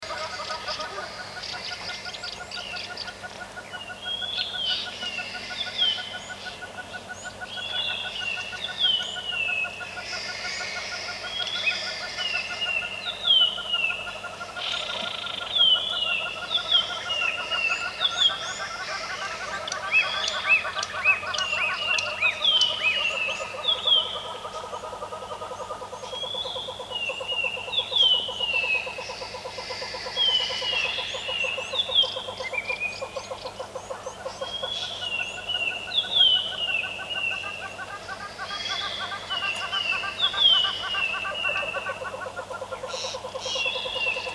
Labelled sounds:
Bearded Scrub Robin (Cercotrichas quadrivirgata)
- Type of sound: song
- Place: Hoedspruit, South Africa
- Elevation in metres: 550
- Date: 2020-04-12 06:30